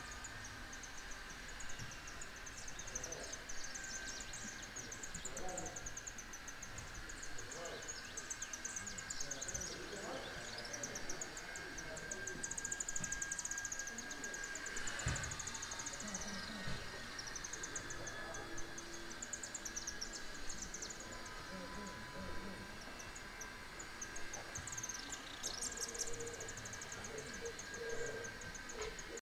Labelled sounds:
Cream-winged Cinclodes (Cinclodes albiventris)
- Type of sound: song